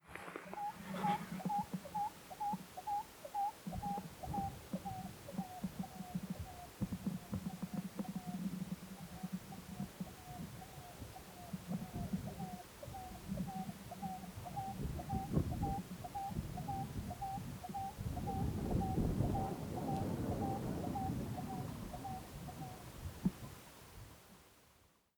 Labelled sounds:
Grey-breasted Seedsnipe (Thinocorus orbignyianus)
- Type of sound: song
- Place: Sajama, Departamento Autónomo de Oruro, Bolivia
- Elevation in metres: 4200
- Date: 2015-09-04 09:00